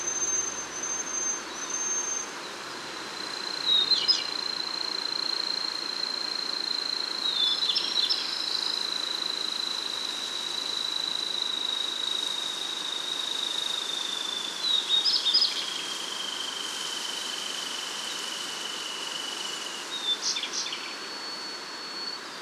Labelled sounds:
Yellow-bellied Bush Warbler (Horornis acanthizoides)
- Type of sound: song
- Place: Guanwu, Taiwan
- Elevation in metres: 2200
- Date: 2020-06-11 06:00